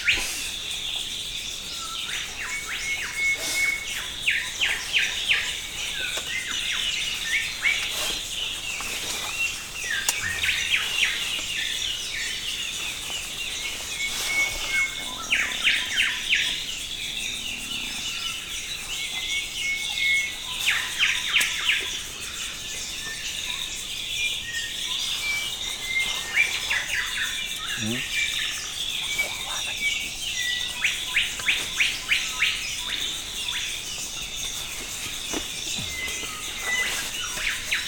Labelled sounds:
Bougainville Whistler (Pachycephala richardsi)
- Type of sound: song